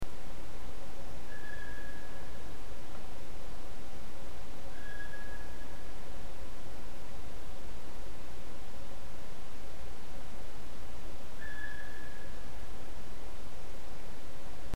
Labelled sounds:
Eurasian Pygmy Owl (Glaucidium passerinum)
- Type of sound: call
- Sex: female
- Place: Hainich National Park (near Schönstedt), Thüringen, Germany
- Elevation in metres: 340
- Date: 2017-05-20 02:00
- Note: Recorded with an autonomous recorder sampling every 10th minute